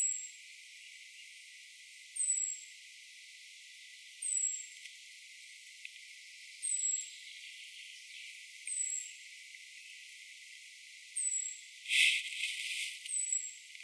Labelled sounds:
European Robin (Erithacus rubecula)
- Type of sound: alarm call